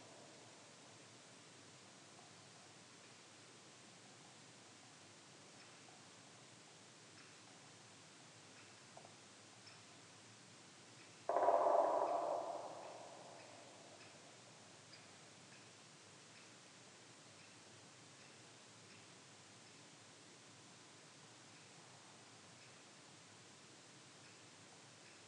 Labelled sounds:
Great Spotted Woodpecker (Dendrocopos major)
- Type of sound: drumming